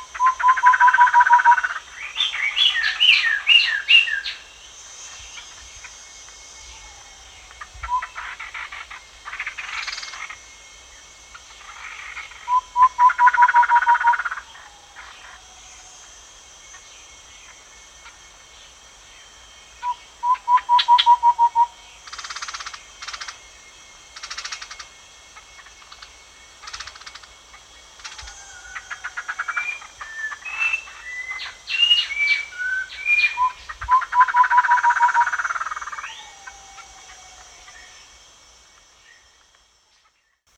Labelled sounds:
Grey-hooded Babbler (Cyanoderma bicolor)
- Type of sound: song